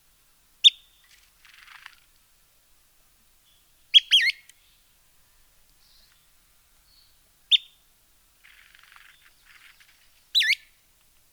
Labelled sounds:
Hammond's Flycatcher (Empidonax hammondii)
- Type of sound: call